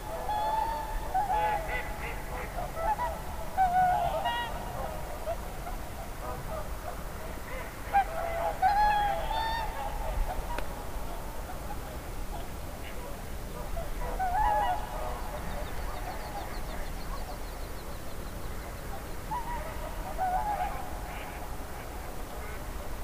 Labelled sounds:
Whooper Swan (Cygnus cygnus)
- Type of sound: call